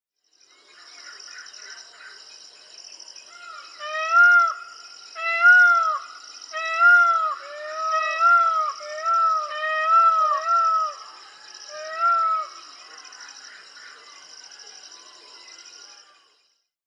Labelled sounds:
Indian Peafowl (Pavo cristatus)
- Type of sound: song
- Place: Tissamaharama area, Sri Lanka
- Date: 2016-03-28 6:00